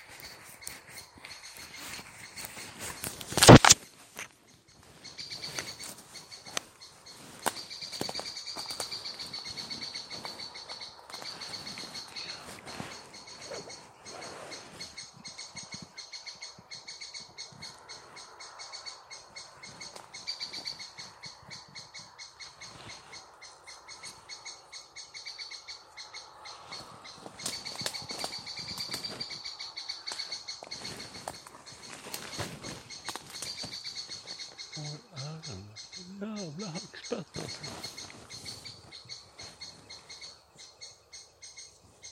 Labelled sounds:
Lesser Spotted Woodpecker (Dryobates minor)
- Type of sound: alarm call